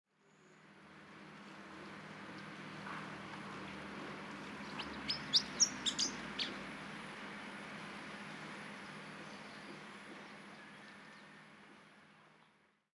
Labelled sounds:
Pin-tailed Whydah (Vidua macroura)
- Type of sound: call
- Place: Kakum NP, Ghana
- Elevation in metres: 140
- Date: 2017-11-04 14:55